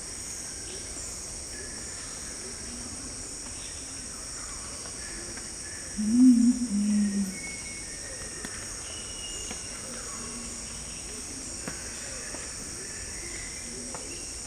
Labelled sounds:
Pinon's Imperial Pigeon (Ducula pinon)
- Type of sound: song